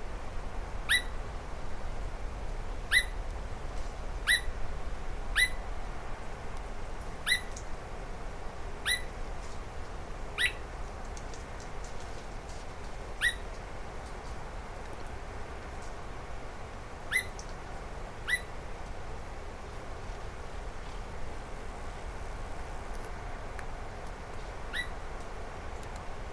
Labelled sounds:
Blackish Tapaculo (Scytalopus latrans)
- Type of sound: call